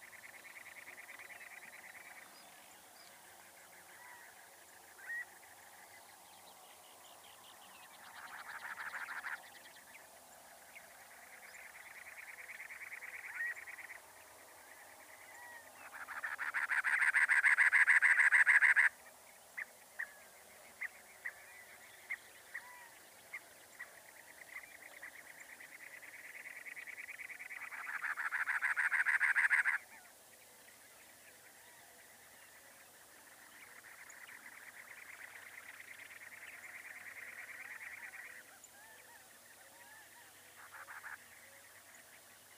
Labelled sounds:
Cactus Wren (Campylorhynchus brunneicapillus)
- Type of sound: song